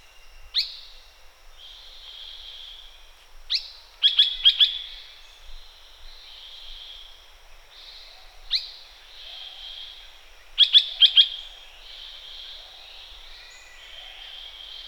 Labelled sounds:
Australian Logrunner (Orthonyx temminckii)
- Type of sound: call